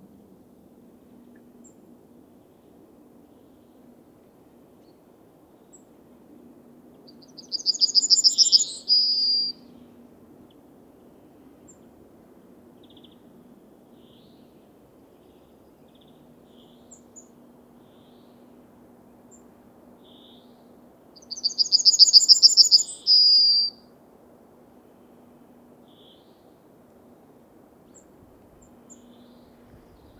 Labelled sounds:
Yellowhammer (Emberiza citrinella)
- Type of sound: song